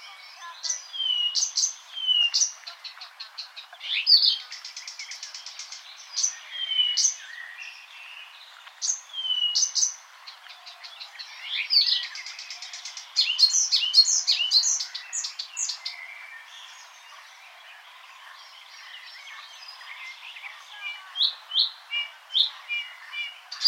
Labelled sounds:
Blyth's Reed Warbler (Acrocephalus dumetorum)
- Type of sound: song